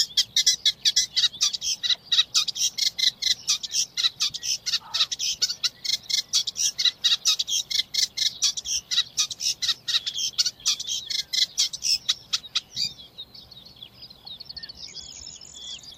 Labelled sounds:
Eurasian Reed Warbler (Acrocephalus scirpaceus)
- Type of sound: song